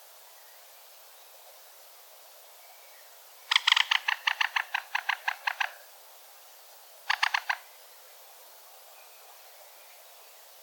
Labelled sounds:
Common Moorhen (Gallinula chloropus)
- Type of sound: nocturnal flight call
- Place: Fontaine-le-Comte, Vienne, Nouvelle-Aquitaine, France
- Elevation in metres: 140
- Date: 2020-04-12 22:12
- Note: Recorded with Zoom SGH-6 + Zoom F1